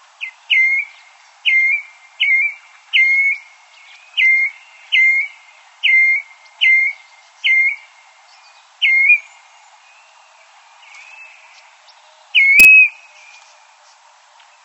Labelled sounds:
Blue-naped Mousebird (Urocolius macrourus)
- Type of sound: call